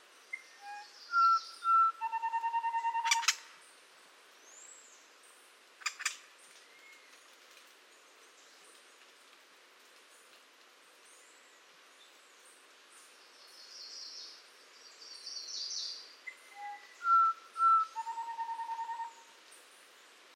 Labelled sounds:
Rufous-and-white Wren (Thryophilus rufalbus)